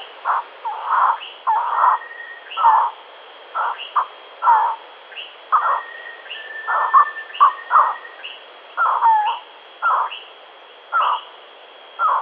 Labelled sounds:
Cebu Hawk-Owl (Ninox rumseyi)
- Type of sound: call